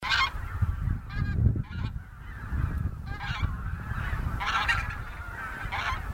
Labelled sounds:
Tundra Bean Goose (Anser serrirostris)
- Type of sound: call
- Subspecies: serrirostris
- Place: Hongseong-gun, Chungcheongnam-do, South Korea
- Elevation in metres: 0
- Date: 2014-10-19 13:30
- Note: fly over